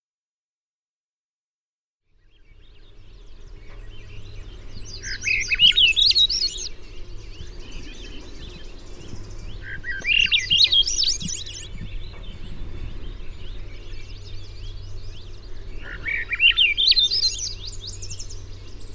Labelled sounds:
Swainson's Thrush (Catharus ustulatus)
- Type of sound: song
- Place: Fraser-Fort George F, Fraser-Fort George, British Columbia, Canada
- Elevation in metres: 600
- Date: 2017-06-02 21:00
- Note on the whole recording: Bird calling from atop thick willows adjacent to a marsh at the end of Eaglet Lake